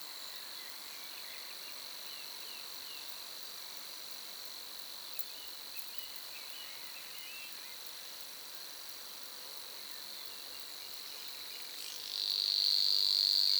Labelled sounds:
Savi's Warbler (Locustella luscinioides)